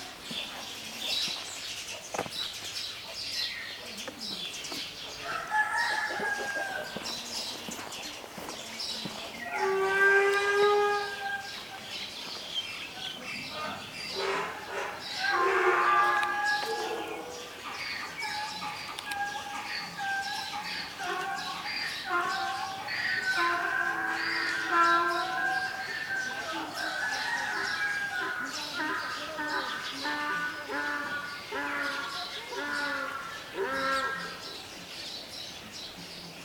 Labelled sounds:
Eurasian Tree Sparrow (Passer montanus)
- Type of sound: call